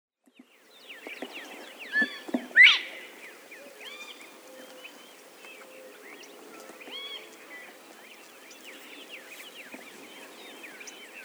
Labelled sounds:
Northern Bobwhite (Colinus virginianus)
- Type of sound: song
- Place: Edinburg, Hidalgo, Texas, United States
- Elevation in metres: 20
- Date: 2017-04-27 08:30
- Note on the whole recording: Natural song from unseen individual in understor of open Prosopis-dominated woodland